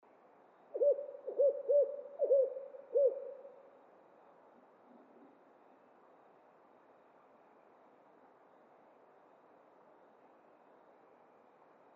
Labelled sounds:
Fulvous Owl (Strix fulvescens)
- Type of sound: song
- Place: Campamento El Triunfo, Chiapas, Mexico
- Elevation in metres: 1900
- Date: 2015-03-24 01:02
- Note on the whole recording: undoubtedly one of the same territories as recorded before